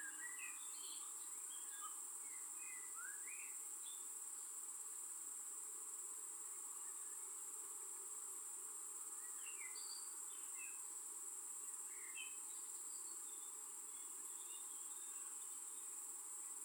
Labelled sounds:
Common Blackbird (Turdus merula)
- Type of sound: song